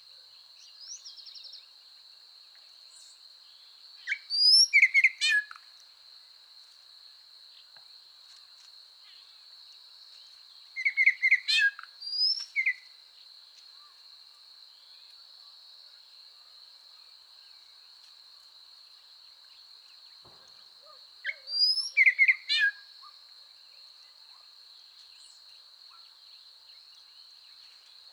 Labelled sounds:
Blue Mockingbird (Melanotis caerulescens)
- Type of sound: song